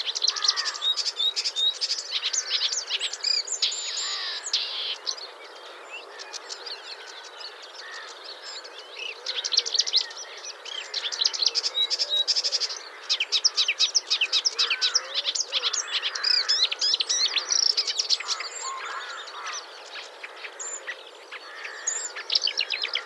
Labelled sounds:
Marsh Warbler (Acrocephalus palustris)
- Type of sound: song